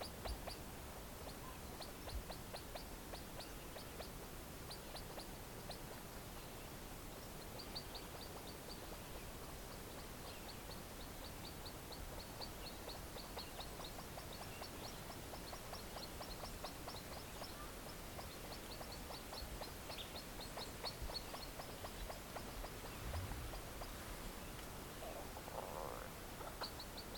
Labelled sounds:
Ruffed Grouse (Bonasa umbellus)
- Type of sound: call